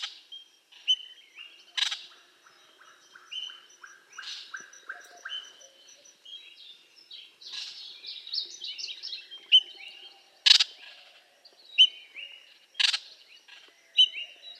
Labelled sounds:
Streak-backed Oriole (Icterus pustulatus)
- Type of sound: dawn song